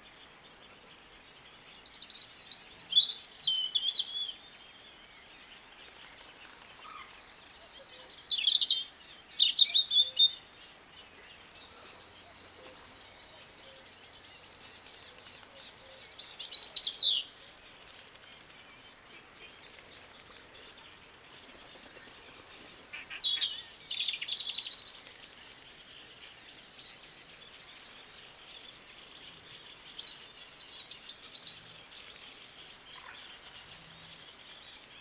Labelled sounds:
European Robin (Erithacus rubecula)
- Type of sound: song